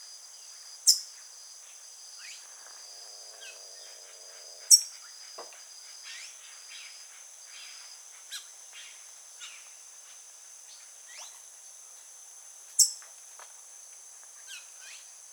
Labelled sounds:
Masked Crimson Tanager (Ramphocelus nigrogularis)
- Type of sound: call
- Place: Sani Lodge, Sucumbíos, Ecuador
- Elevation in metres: 240
- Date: 2019-06-09 16:30